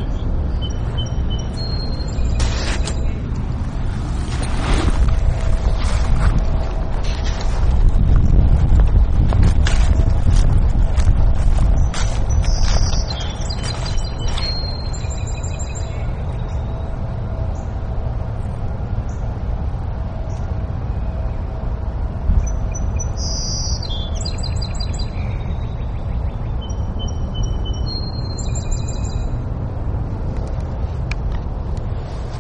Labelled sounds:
Song Sparrow (Melospiza melodia)
- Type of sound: song